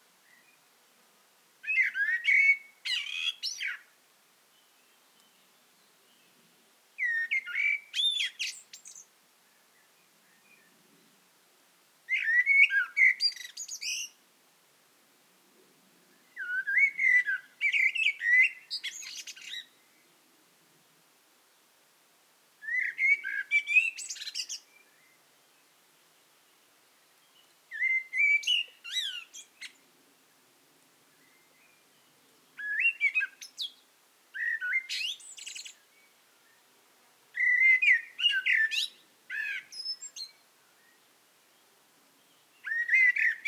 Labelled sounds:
Common Blackbird (Turdus merula)
- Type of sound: song